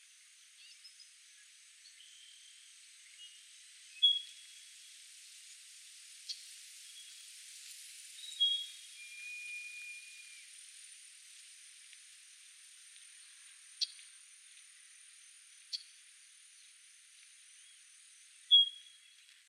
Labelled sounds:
Red-winged Blackbird (Agelaius phoeniceus)
- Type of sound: call